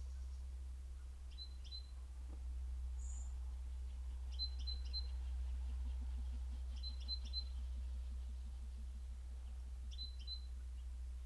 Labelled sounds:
Great Tit (Parus major)
- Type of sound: call